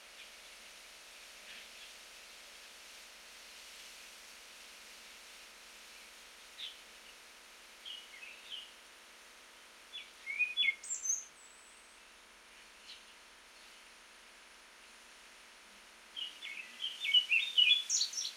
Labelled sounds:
Japanese Thrush (Turdus cardis)
- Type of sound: song